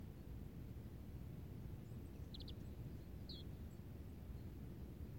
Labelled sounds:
Lapland Longspur (Calcarius lapponicus)
- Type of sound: flight call
- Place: Telpost Brobbelbies Zuid (Najaar) (near Uden), Uden, Noord-Brabant, Netherlands
- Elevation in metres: 20
- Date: 2021-10-11 10:18
- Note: Geluid versterkt en ruisonderdrukking